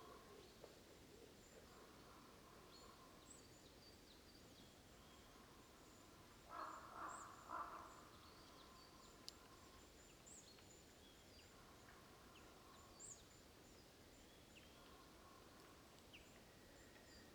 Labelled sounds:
Northern Raven (Corvus corax)
- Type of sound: flight call